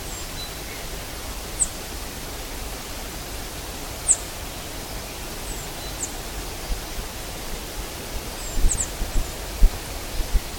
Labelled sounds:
Rock Bunting (Emberiza cia)
- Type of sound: call